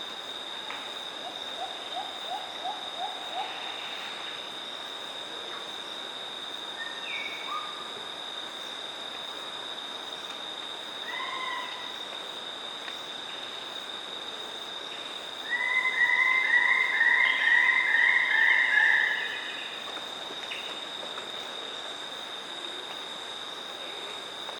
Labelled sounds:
Lesser Bird-of-paradise (Paradisaea minor)
- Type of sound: call